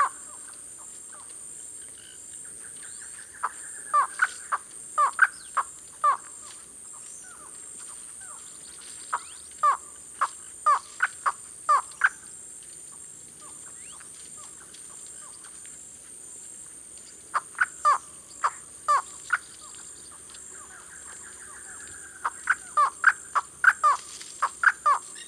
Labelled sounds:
Manu Antbird (Cercomacra manu)